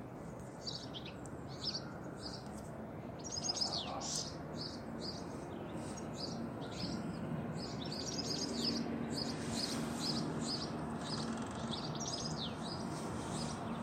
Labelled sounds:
Great Spotted Woodpecker (Dendrocopos major)
- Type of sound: drumming